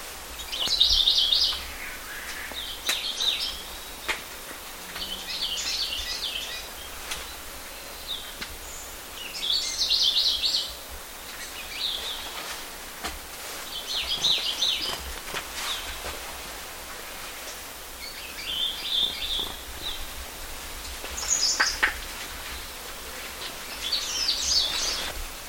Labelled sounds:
Lompobattang Leaf Warbler (Phylloscopus sarasinorum)
- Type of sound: song
- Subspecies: nesophilus
- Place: Lore Lindu National Park, Sulawesi, Indonesia
- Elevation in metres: 1900
- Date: 2014-09-09 09:30